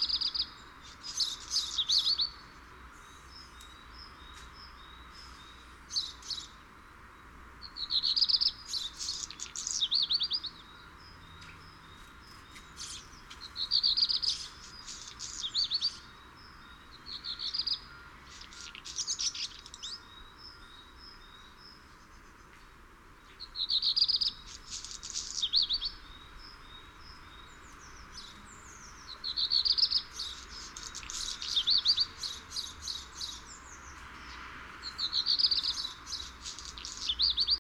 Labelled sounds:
Black Redstart (Phoenicurus ochruros)
- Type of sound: song